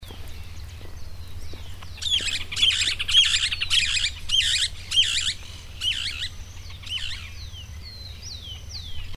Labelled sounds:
Boat-billed Flycatcher (Megarynchus pitangua)
- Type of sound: song
- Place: Estancia Virocay, Virasoro, Corrientes, Argentina
- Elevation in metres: 75
- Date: 2011-11-24